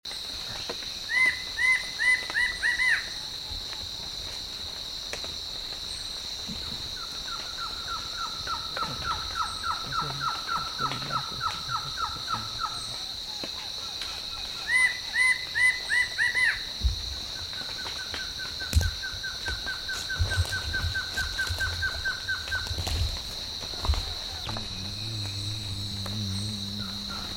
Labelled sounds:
Mouse-colored Antshrike (Thamnophilus murinus)
- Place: PNN Chiribiquete, cunaré- Amú, Colombia
- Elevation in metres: 350
- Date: 2001-01-02